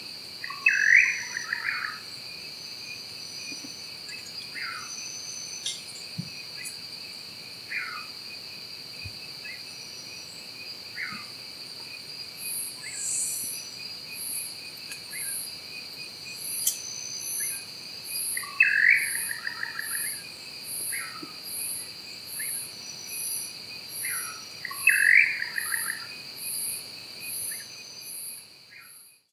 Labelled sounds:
Little Nightjar (Setopagis parvula)
- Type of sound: song
- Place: Pompéu, Pompéu, Minas Gerais, Brazil
- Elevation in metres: 700
- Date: 2022-09-10 19:10